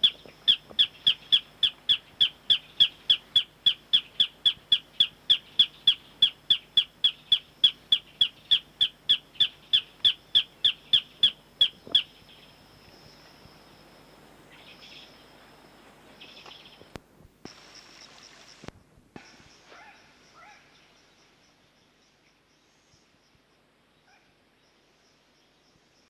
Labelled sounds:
Madagascar Flufftail (Sarothrura insularis)
- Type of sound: song